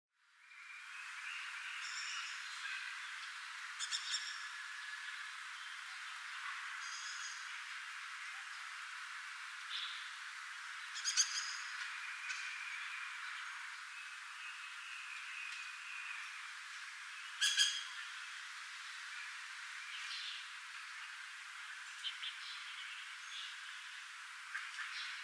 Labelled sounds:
Dusky Thrush (Turdus eunomus)
- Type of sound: call
- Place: Tianlin Community, Shanghai, China
- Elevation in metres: 10
- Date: 2021-04-04 07:30